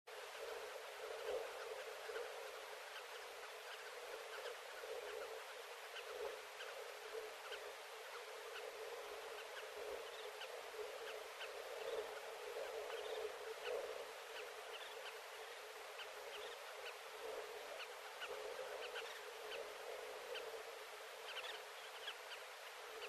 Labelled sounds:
Collared Pratincole (Glareola pratincola)
- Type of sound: alarm call, flight call
- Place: brazo del este, sevilla, andalucía, Spain
- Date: 2015-07-29